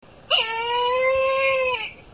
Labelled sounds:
Brahminy Kite (Haliastur indus)
- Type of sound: breeding
- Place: Point Calimar, Tamil Nadu, India
- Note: During breeding bird calls